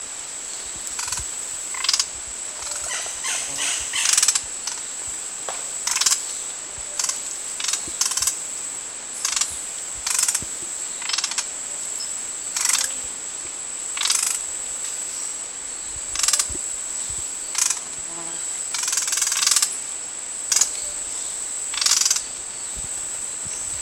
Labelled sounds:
Rufous-and-white Wren (Thryophilus rufalbus)
- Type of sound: call
- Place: Caño Colorado, Monagas, Venezuela
- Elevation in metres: 0
- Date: 1994-03-05
- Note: ID certainty 100%. (Archiv. tape 8 side A track 29 seq. A)